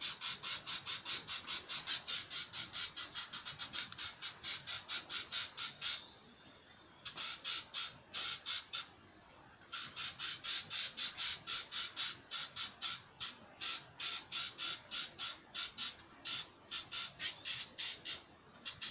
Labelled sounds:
Bay Wren (Cantorchilus nigricapillus)